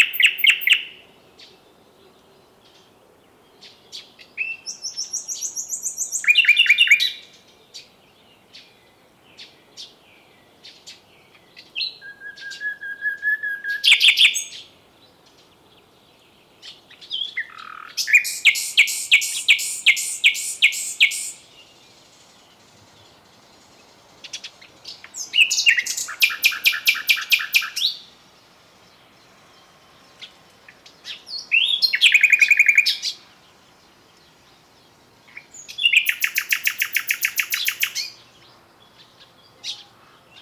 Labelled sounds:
Common Nightingale (Luscinia megarhynchos)
- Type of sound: song